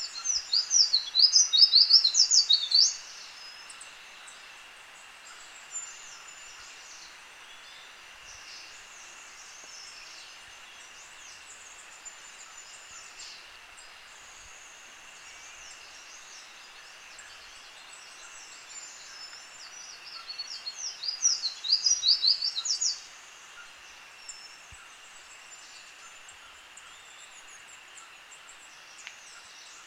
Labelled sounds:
Golden-fronted Whitestart (Myioborus ornatus)
- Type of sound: song